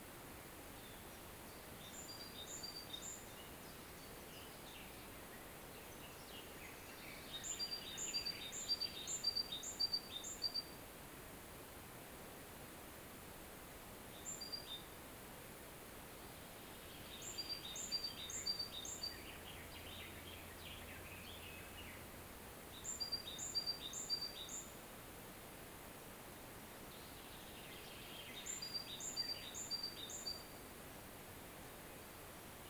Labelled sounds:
Great Tit (Parus major)
- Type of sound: song
- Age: adult
- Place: Dubrava, Brescki rajon, Brest Region, Belarus
- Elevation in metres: 160
- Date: 2021-06-11 08:00